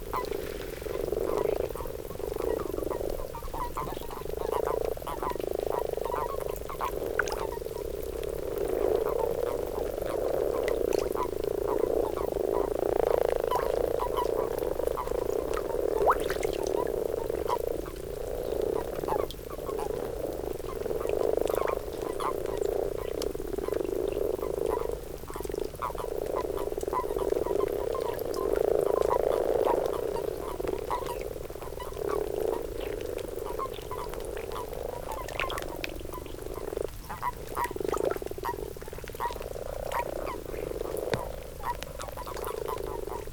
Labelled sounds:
Common Frog (Rana temporaria)
- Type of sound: advertisement call